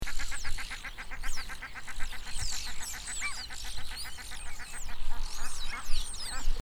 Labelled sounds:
Common Shelduck (Tadorna tadorna)
- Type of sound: call
- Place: Clumlie Junction (North-bound) (near Boddam), Shetland Islands, Scotland, United Kingdom
- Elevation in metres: 0
- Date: 2023-02-22 11:30